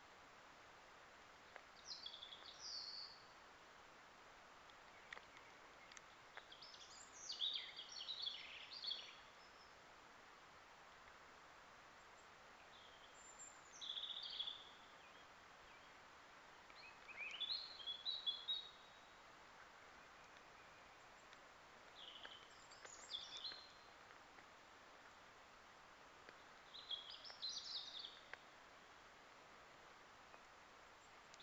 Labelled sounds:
European Robin (Erithacus rubecula)
- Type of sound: song